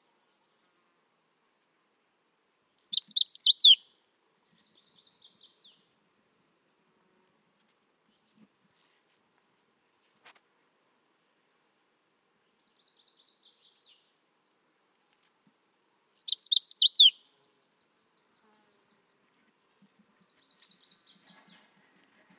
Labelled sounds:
Magnolia Warbler (Setophaga magnolia)
- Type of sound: song